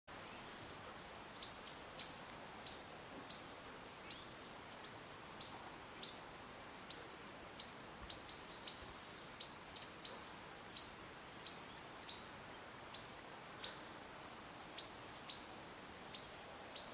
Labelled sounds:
European Pied Flycatcher (Ficedula hypoleuca)
- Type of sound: call
- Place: corredor verde del guadiamar, sevilla, andalucía, Spain
- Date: 2015-09-14
- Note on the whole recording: Pájaro migrante. El ecosistema consiste en un sendero y los alrededores de un río restaurados con árboles de ribera como Populus Sp., Salix, etc., vegetacón riparia y más lejos bosque de tipo mediterráneo. Esta restauración se hizo después de que la presa de las minas de Aznalcóllar reventara y contaminara toda la zona